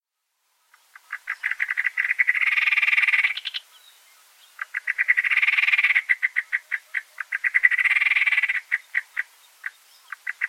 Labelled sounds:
Black-crowned Tchagra (Tchagra senegalus)
- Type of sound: alarm call, duet
- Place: Near Martindale, Eastern Cape, South Africa
- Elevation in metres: 240
- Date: 2021-08-21 08:24
- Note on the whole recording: Pair calling from fairly open roadside scrub